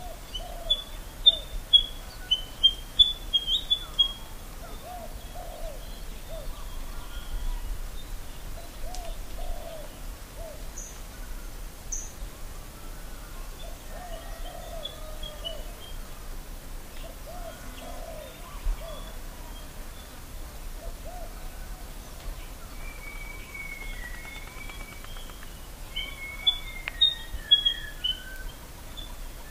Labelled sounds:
Northern Fantail (Rhipidura rufiventris)
- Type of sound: song
- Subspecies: tenkatei
- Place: Daurendale, Roti island, Nusa Tenggara, Indonesia
- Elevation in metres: 10
- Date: 2009-08-10 09:00
- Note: Distinctive song. May be upgraded to a full species, endemic to Roti once a taxonomic revision of the whole Northern Fantail species complex is undertaken